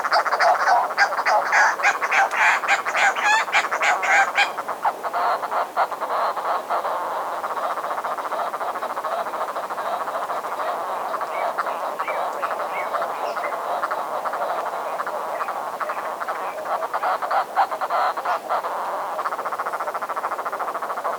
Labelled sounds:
Broad-billed Prion (Pachyptila vittata)
- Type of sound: song